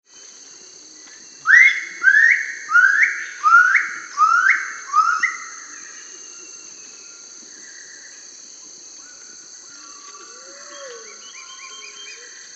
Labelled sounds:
Pale-billed Sicklebill (Drepanornis bruijnii)
- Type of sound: song
- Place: Taja, Papua, Indonesia
- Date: 2009-08-04